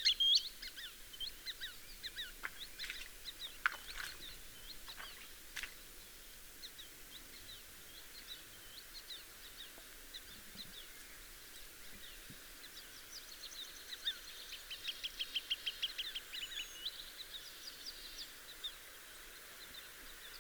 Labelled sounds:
Green Sandpiper (Tringa ochropus)
- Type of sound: song